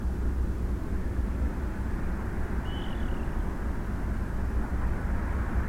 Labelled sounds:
Water Rail (Rallus aquaticus)
- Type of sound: nocturnal flight call
- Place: Fléron, Liège, Wallonie, Belgium
- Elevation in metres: 200
- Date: 2022-03-16 01:40